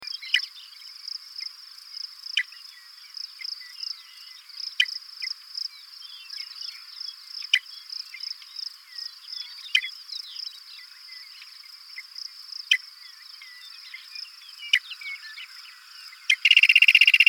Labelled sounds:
Western Meadowlark (Sturnella neglecta)
- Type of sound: call
- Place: Grand River National Grasslands, Perkins Co., South Dakota, United States
- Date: 2007-06-14 17:10
- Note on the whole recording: rattle call at 0:17